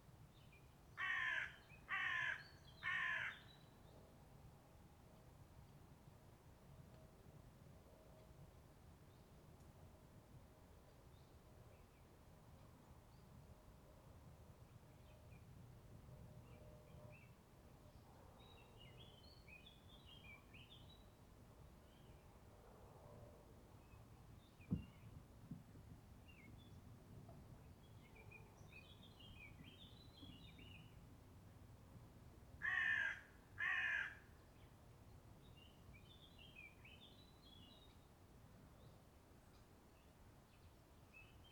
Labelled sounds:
Carrion Crow (Corvus corone)
- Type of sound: call